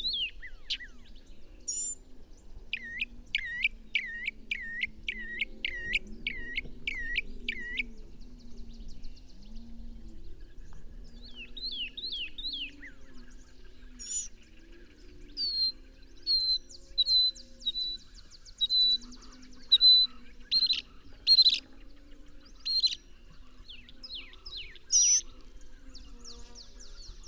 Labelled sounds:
Northern Mockingbird (Mimus polyglottos)
- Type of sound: song